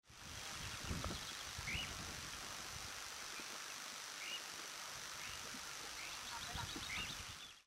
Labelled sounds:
Cockatiel (Nymphicus hollandicus)
- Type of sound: flight call
- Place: Aspremont, Alpes-Maritimes, Provence-Alpes-Côte d'Azur, France
- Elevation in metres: 850
- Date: 2016-04-14 09:20